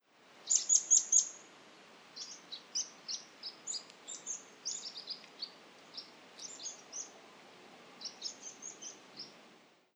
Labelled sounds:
Meadow Pipit (Anthus pratensis)
- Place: Åsmyran, Umeå, Västerbottens län, Sweden
- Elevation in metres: 50
- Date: 2021-09-06 08:00